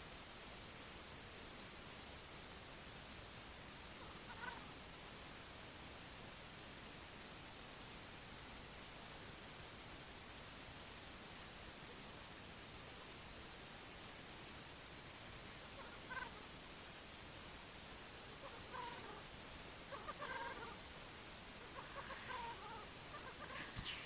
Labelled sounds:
Black Grouse (Lyrurus tetrix)
- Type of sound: call, song
- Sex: male
- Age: adult
- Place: Lochindorb, Badenoch and Strathspey, Highland, Scotland, United Kingdom
- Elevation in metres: 300
- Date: 2021-01-06 07:13
- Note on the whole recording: Recording of a single male Black Grouse arriving at a lek at 0713am: 0.04 flies in 0.22-0.46 distant lekking 0.49-0.55 flutter jumps 1.00 hiss 1.15 walk in snow past microphone calling 1.47 sprint across snow